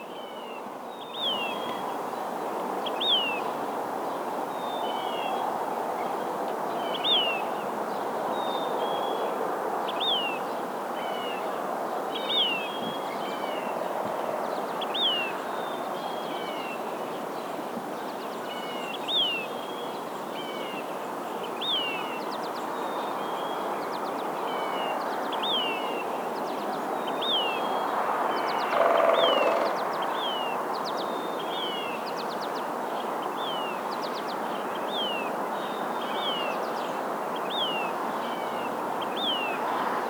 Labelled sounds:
Say's Phoebe (Sayornis saya)
- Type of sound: song
- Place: Arvada, Jefferson County, Colorado, United States
- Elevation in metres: 1700
- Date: 2014-05-10 06:30